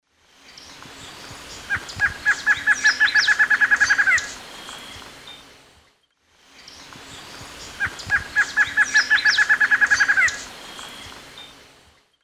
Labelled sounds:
Lined Antshrike (Thamnophilus tenuepunctatus)
- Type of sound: song
- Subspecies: tenuifasciatus
- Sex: male
- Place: Napo: km 35 Narupa-Loreto road, Ecuador
- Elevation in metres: 1050
- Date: 1997-01-22